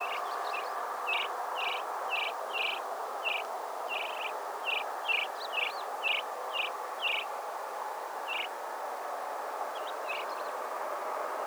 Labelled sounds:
Desert Lark (Ammomanes deserti)
- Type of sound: call
- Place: Imiter, Ouarzazate Province, Drâa-Tafilalet, Morocco
- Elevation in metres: 1500
- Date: 2024-03-12 09:00